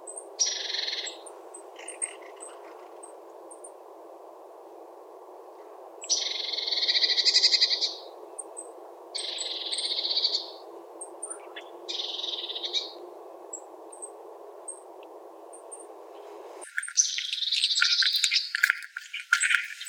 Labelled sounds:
Eurasian Blue Tit (Cyanistes caeruleus)
- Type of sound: alarm call